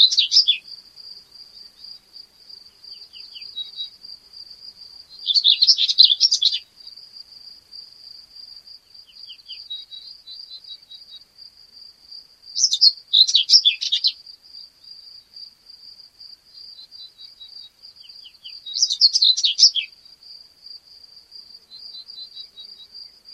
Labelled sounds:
Common Whitethroat (Curruca communis)
- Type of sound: song